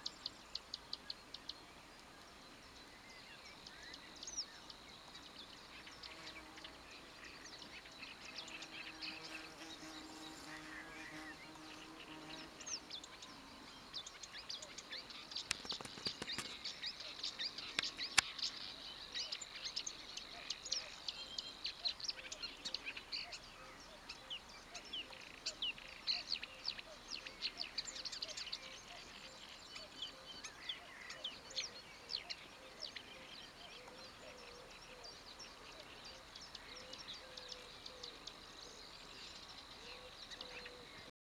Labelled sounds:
Icterine Warbler (Hippolais icterina)
- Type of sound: song
- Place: Toky, Pidvolochys'kyi district, Ternopil's'ka oblast, Ukraine
- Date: 2021-05-23 18:44